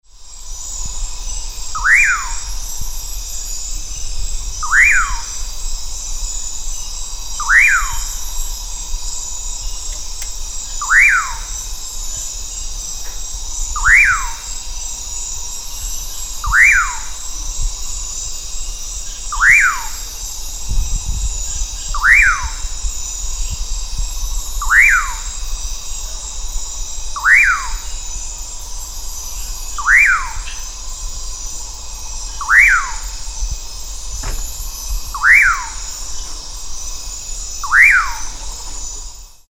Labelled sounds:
Pauraque (Nyctidromus albicollis)
- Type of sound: song
- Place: Pantiacolla Lodge, Manu, Madre de Dios, Peru
- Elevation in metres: 450
- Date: 2008-09-14 21:00